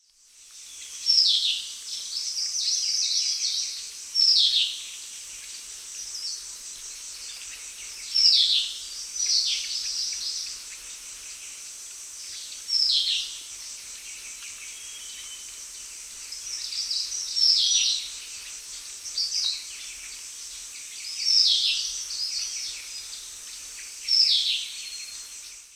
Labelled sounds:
Whiskered Yuhina (Yuhina flavicollis)
- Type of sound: call
- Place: Upper Border Police Checkpoint, Doi Lang, Thailand
- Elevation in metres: 2000
- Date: 2016-03-05 08:30